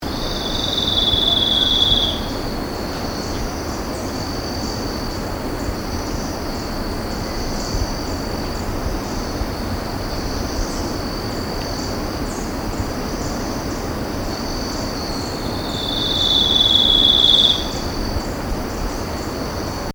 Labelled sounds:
White-breasted Babbler (Stachyris grammiceps)
- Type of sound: song
- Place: Mt Slamat, Java, Indonesia
- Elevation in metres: 800
- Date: 1995-06-28 10:35